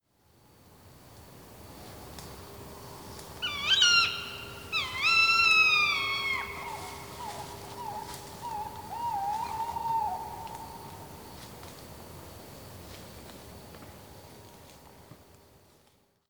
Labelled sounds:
Tawny Owl (Strix aluco)
- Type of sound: alarm call, call
- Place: Naturpark Stromberg-Heuchelberg, Baden-Württemberg, Germany
- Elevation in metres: 300
- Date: 2021-06-02 22:12
- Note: Probably triggered by me walking through brush to collect the recorder. Clearing in mixed forest. Extract of XC657155. Equipment: Sony PCM-D100